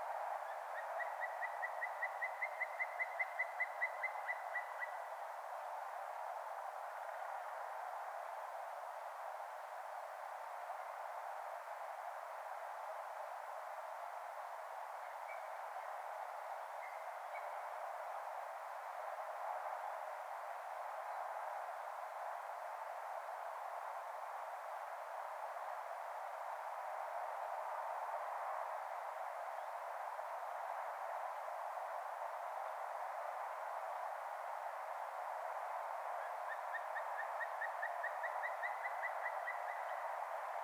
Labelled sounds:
Black Woodpecker (Dryocopus martius)
- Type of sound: song